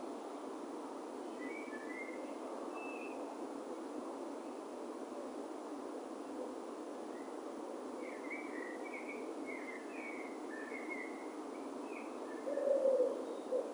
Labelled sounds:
Common Wood Pigeon (Columba palumbus)
- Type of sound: song